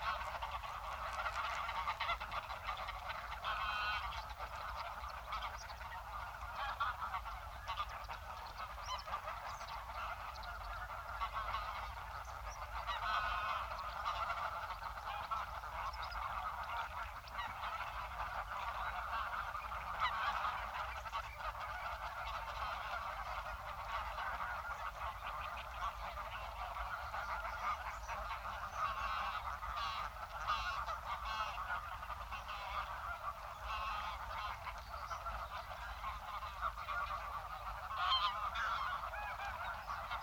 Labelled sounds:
Greylag Goose (Anser anser)